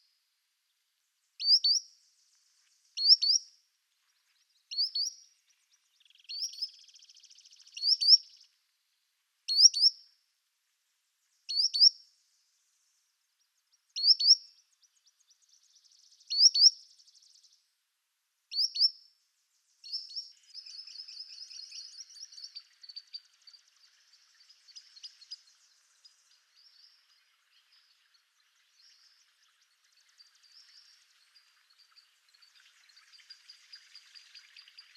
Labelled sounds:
Solitary Sandpiper (Tringa solitaria)
- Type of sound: call